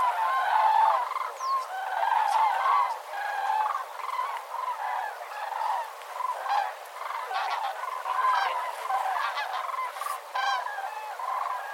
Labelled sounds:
Common Crane (Grus grus)
- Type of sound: flight call